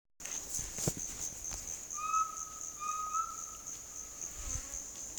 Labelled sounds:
Undulated Tinamou (Crypturellus undulatus)
- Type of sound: song
- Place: Pouso Alegre, Poconé, Mato Grosso, Brazil
- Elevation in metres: 120
- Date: 2019-08-30 17:00